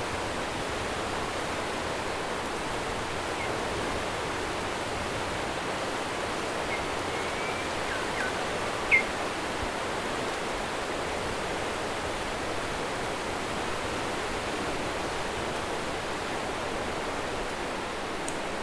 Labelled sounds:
Antioquia Wren (Thryophilus sernai)
- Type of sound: song